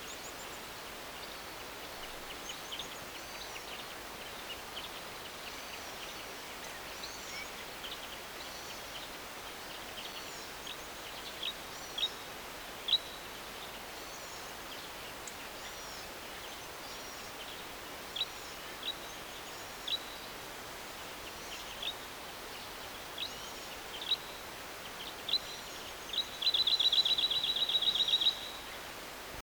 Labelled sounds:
Grey Emutail (Bradypterus seebohmi)
- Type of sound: song